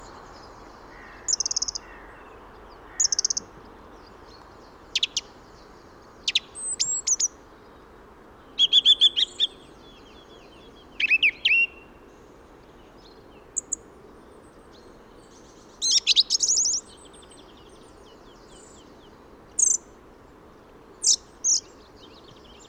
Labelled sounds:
Song Thrush (Turdus philomelos)
- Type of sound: song
- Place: Station Cross (near Blarney), Cork, County Cork, Ireland
- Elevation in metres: 40
- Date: 2022-01-30 10:00